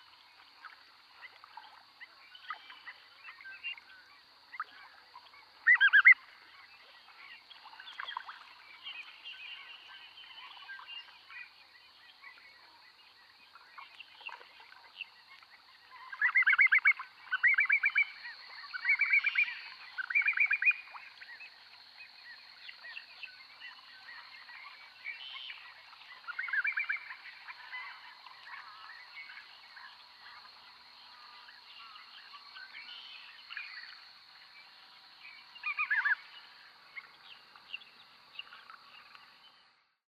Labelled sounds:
Willet (Tringa semipalmata)
- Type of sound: call